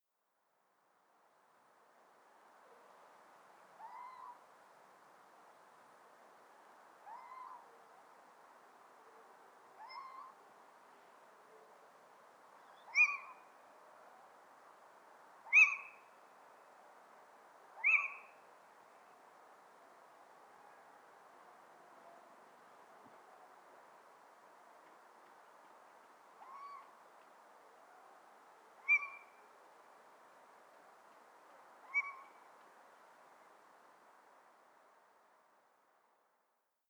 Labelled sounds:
Little Owl (Athene noctua)
- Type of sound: song
- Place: Huissen, Lingewaard, Gelderland, Netherlands
- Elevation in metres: 10
- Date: 2017-03-13 20:19